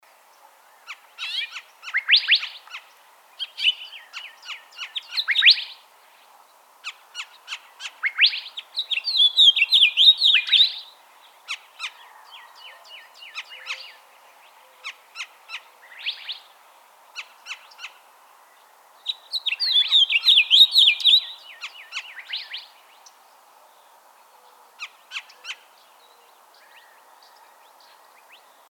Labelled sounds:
House Finch (Haemorhous mexicanus)
- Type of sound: song
- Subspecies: frontalis
- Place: Madera Reserve, Green Valley, Pima County, Arizona, United States
- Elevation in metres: 900
- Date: 2018-03-20 13:36